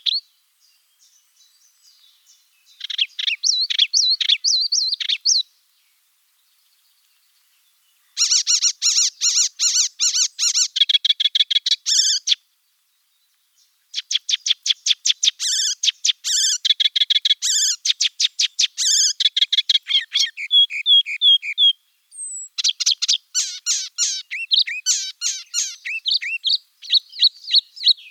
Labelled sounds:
Icterine Warbler (Hippolais icterina)
- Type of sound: song